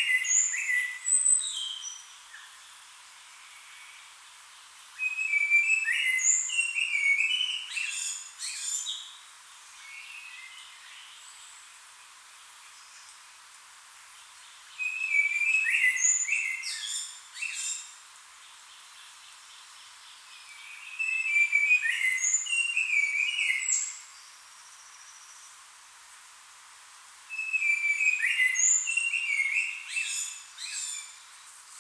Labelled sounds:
Orange Ground Thrush (Geokichla gurneyi)
- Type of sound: song